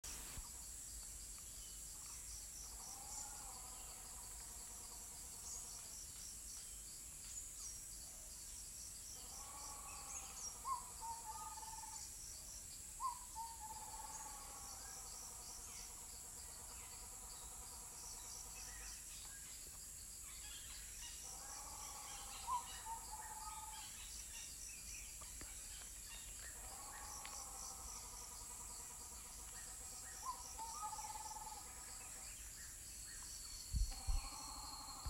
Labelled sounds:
Grey Peacock-Pheasant (Polyplectron bicalcaratum)
- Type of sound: alarm call
- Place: Hazarikhil Wildlife Sanctuary, Chittagong District, Chittagong Division, Bangladesh
- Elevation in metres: 40
- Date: 2018-05-11 08:00